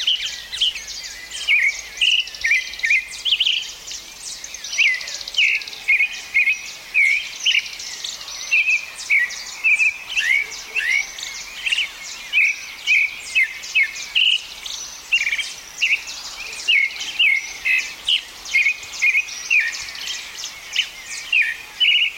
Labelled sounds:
Creamy-bellied Thrush (Turdus amaurochalinus)
- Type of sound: song